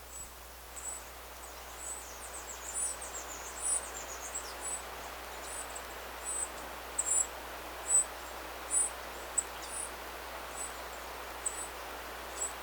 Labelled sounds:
Golden-crowned Tanager (Iridosornis rufivertex)
- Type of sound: call
- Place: Finca el Vergel, Vereda Toche, limite entre Cajamarca y Salento entre Quindio y Tolima, Colombia
- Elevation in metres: 3500
- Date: 2008-05-04 09:30
- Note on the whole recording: Ref OHM025B 1801. Tres individuos en bandada mixta con Anisognathus lacrymosus. Vocalización Natural. Camino hacia la Primavera. Grabaciones realizadas en compañía de Diego Duque Montoya